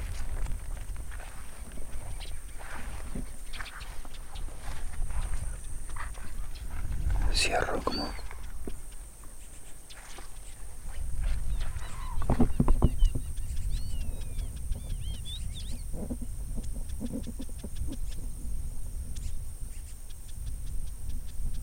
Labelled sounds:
Ibera Seedeater (Sporophila digiacomoi)
- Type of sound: song